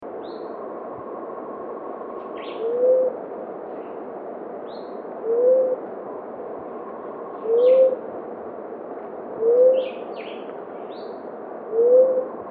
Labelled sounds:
Blue-headed Quail-Dove (Starnoenas cyanocephala)
- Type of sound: song
- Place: Soplillar, Matanzas, Cuba
- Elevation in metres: 10
- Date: 2015-04-13